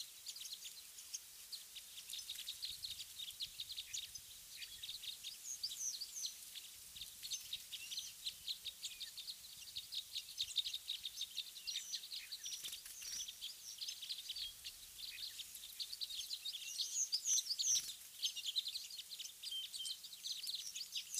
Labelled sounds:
Red Crossbill (Loxia curvirostra)